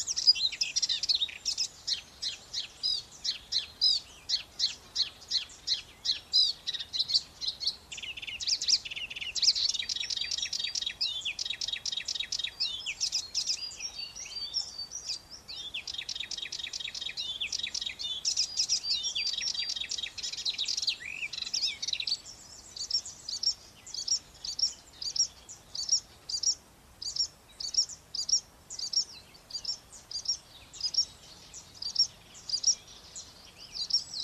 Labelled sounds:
Melodious Warbler (Hippolais polyglotta)